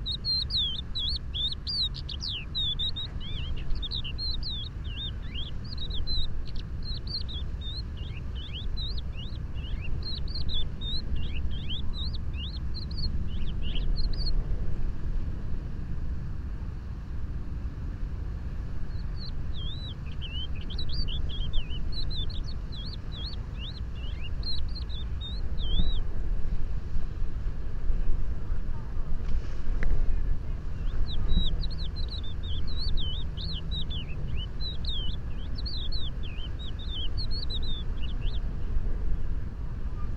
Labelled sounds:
Crested Lark (Galerida cristata)
- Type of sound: song